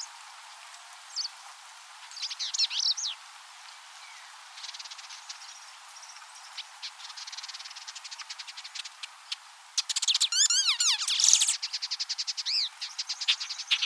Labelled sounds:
Little Weaver (Ploceus luteolus)
- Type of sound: song